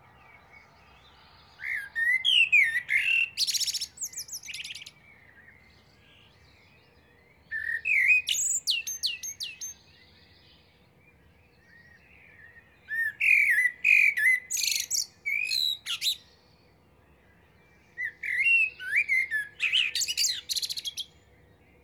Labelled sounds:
Common Blackbird (Turdus merula)
- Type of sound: song